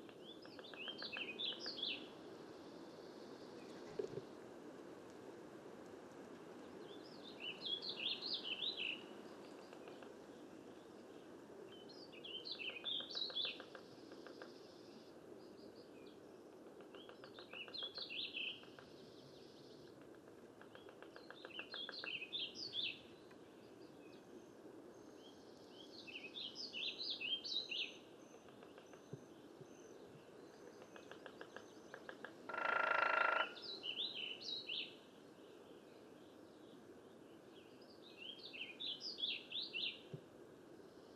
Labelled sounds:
Hairy Woodpecker (Leuconotopicus villosus)
- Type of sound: drumming